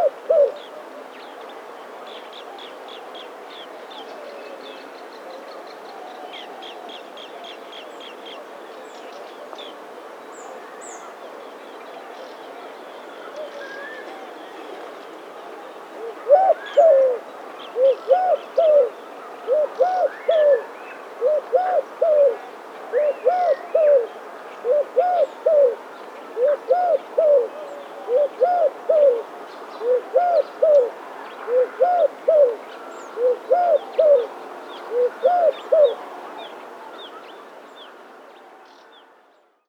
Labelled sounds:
Burmese Collared Dove (Streptopelia xanthocycla)
- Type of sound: song